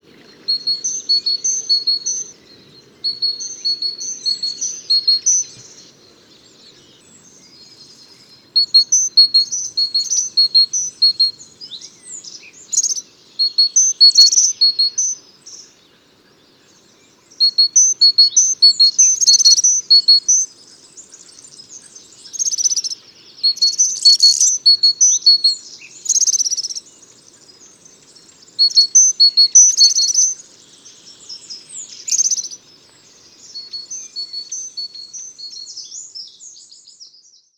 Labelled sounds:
Great Tit (Parus major)
- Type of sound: song
- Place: PN de Monfrague, Extremadura, Spain
- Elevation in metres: 280
- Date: 2013-04-03 08:29